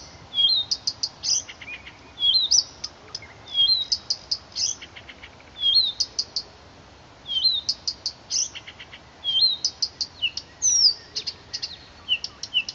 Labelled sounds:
Blyth's Reed Warbler (Acrocephalus dumetorum)
- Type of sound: song